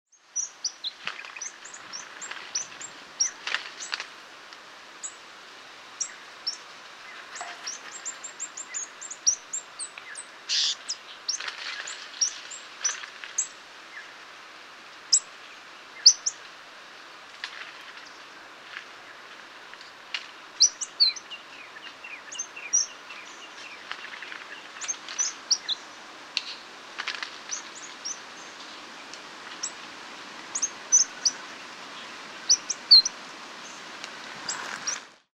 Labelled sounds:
Short-winged Cisticola (Cisticola brachypterus)